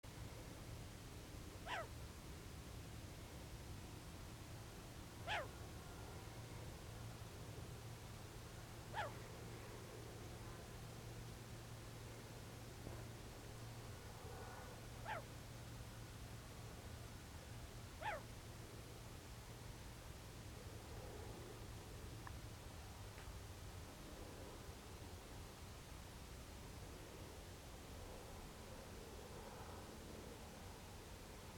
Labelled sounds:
Short-eared Owl (Asio flammeus)
- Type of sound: flight call
- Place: Vurnarskiy Rayon, Chuvashia, Russian Federation
- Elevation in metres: 130
- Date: 2018-07-27 06:00